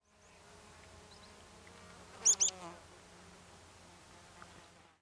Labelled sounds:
Water Pipit (Anthus spinoletta)
- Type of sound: flight call
- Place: Arrondissement d'Annecy (near Faverges), Haute-Savoie, Auvergne-Rhône-Alpes, France
- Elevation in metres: 2000
- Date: 2022-07-12 11:30